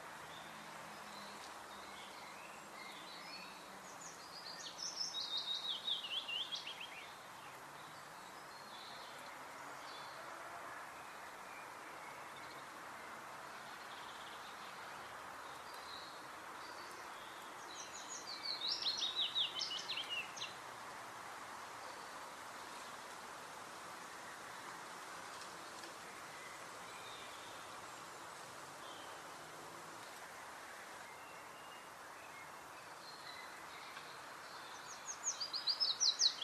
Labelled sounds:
Willow Warbler (Phylloscopus trochilus)